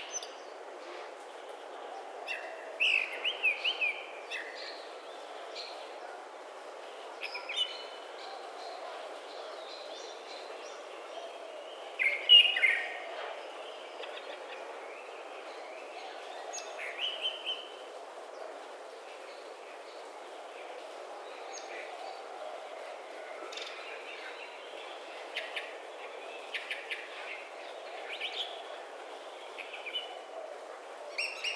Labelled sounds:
Chinese Blackbird (Turdus mandarinus)